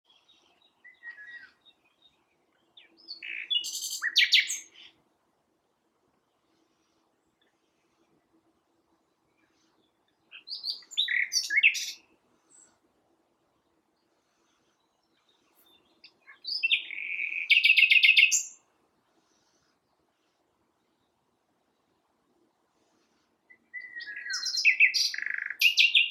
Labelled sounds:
Common Nightingale (Luscinia megarhynchos)
- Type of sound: song
- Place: Gudo, Bellinzona, Ticino, Switzerland
- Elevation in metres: 200
- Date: 2017-07-07 09:30